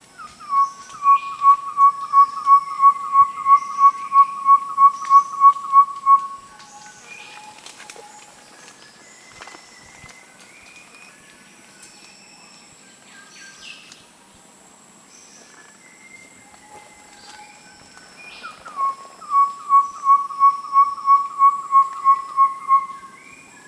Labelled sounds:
Black-throated Babbler (Stachyris nigricollis)
- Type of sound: song
- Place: Tuanan research station, Indonesia
- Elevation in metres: 2
- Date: 2009-11-12